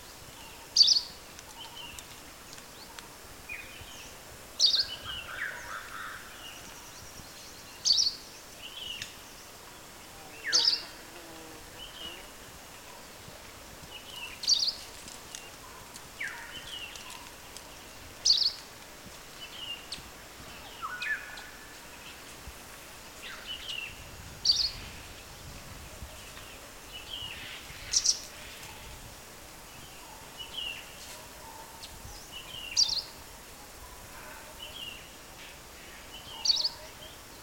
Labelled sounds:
Two-barred Warbler (Phylloscopus plumbeitarsus)
- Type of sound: call
- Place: Sabsadao Station, Thablan National Park, Thailand
- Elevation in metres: 280
- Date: 2014-03-11 10:30
- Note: One a few m up in tree. In open forest with tall trees in grassland, east of ranger station